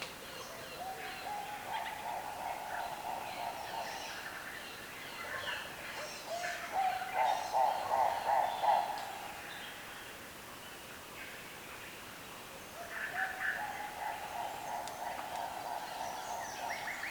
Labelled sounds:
Livingstone's Turaco (Tauraco livingstonii)
- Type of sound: song
- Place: Suni camp, Chita Forest, southern Udzungwa Scarp, Tanzania
- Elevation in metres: 1502
- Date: 2019-07-14 08:04